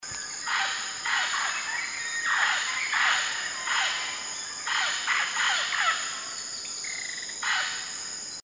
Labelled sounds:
Southern Mealy Amazon (Amazona farinosa)
- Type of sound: song
- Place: Almeirim/Pará, Brazil
- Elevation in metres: 80
- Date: 2011-08-26 06:30